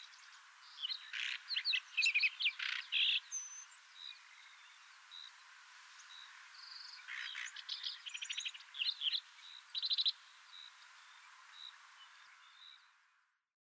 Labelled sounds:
Lark Sparrow (Chondestes grammacus)
- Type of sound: song